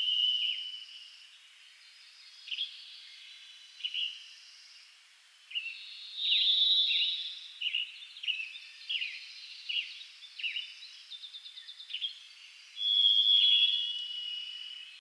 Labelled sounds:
Western Tanager (Piranga ludoviciana)
- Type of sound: song